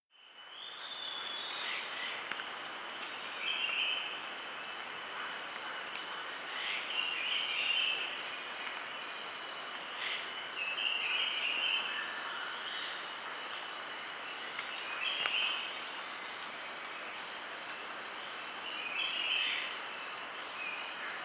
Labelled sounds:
Yellow-breasted Flowerpecker (Prionochilus maculatus)
- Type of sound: call
- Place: Kubah National Park, waterfall trail, Sarawak, Malaysia
- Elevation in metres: 280
- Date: 2018-06-24 07:32
- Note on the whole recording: Fruiting tree at junction of waterfall and main trails; Yellow-breasted FP was present and the vocalisation fits in terms of pitch and rhythm, but voice feels a bit too clean. Just need confirmation on this one